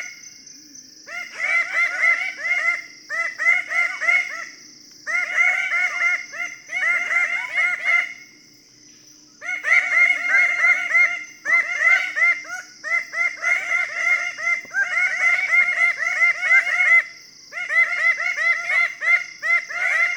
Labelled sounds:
Red Bird-of-paradise (Paradisaea rubra)
- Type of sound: song